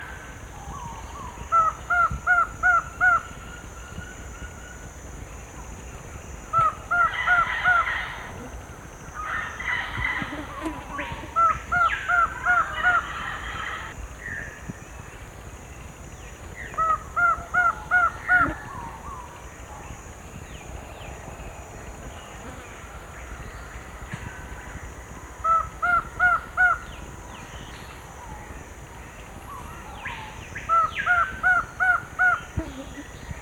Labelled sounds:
White-shouldered Antshrike (Thamnophilus aethiops)
- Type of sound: song
- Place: Lower Rio Caura area, Bolivar, Venezuela
- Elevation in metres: 50
- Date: 1997-03-26 08:00
- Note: ID certainty 100%. (Archiv. tape 55 side A track 21 seq. C)